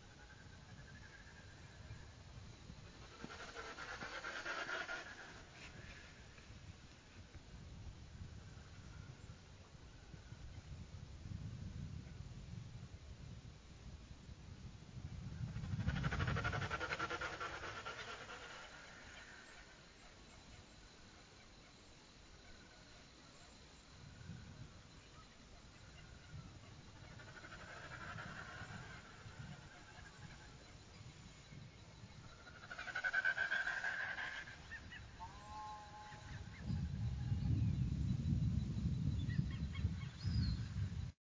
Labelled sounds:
South American Snipe (Gallinago paraguaiae)
- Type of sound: call